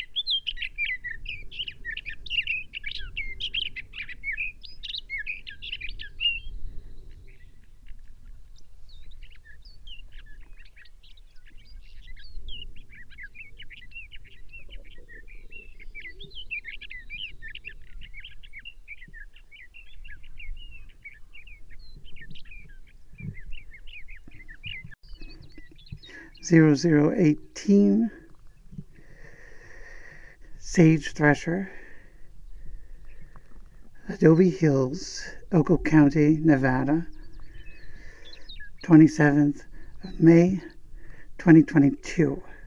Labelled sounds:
Sage Thrasher (Oreoscoptes montanus)
- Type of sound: song